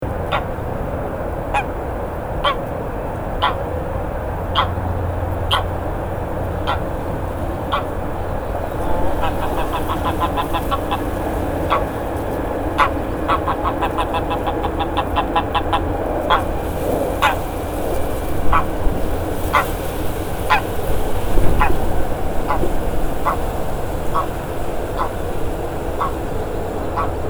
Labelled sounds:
Greylag Goose (Anser anser)
- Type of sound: call
- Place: Ypenburg, Den Haag, Netherlands
- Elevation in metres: 0
- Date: 2010-04-10 16:30